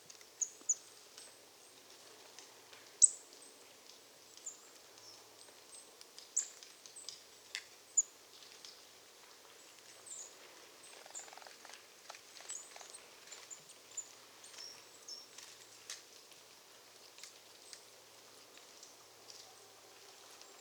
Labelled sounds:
Marsh Tit (Poecile palustris)